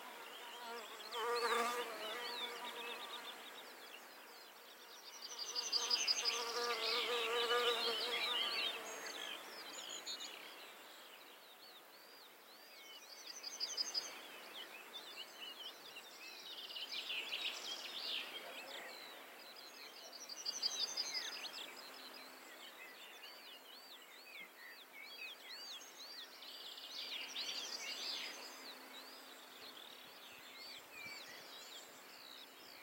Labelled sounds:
Eurasian Skylark (Alauda arvensis)
- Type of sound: song